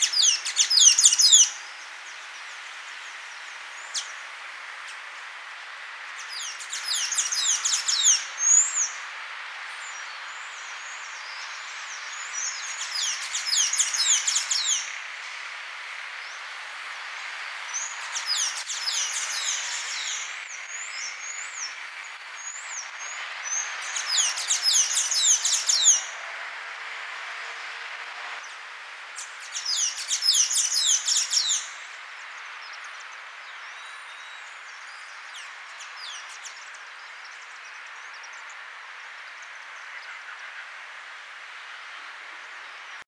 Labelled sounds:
Sayaca Tanager (Thraupis sayaca)